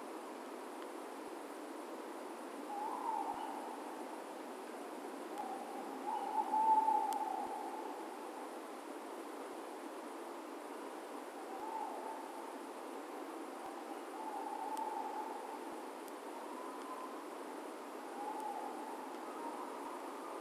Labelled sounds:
Tawny Owl (Strix aluco)